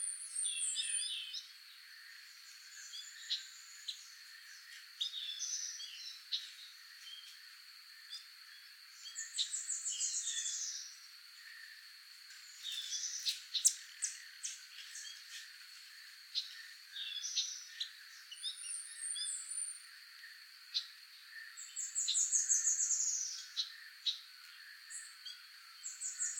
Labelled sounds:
Yellow-collared Chlorophonia (Chlorophonia flavirostris)